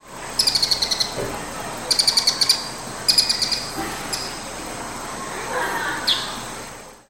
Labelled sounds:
Bull-headed Shrike (Lanius bucephalus)
- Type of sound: call
- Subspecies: bucephalus
- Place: Gung Dong, Daejeon, South Korea
- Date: 2011-10-01 15:17